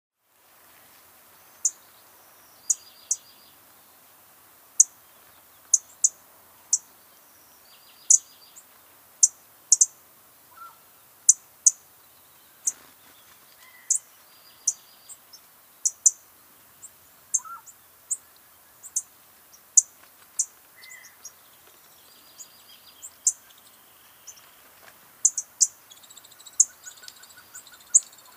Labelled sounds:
Orange-crowned Warbler (Leiothlypis celata)
- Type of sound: call, flight call
- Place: Kitchen Creek Rd, south section, Cleveland National Forest, San Diego County, California, United States
- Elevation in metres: 1300
- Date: 2015-04-08 07:36
- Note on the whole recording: not seen calling, they were active on chaparral covered hillside I presume most or all flight calls are Orange-crowned Warbler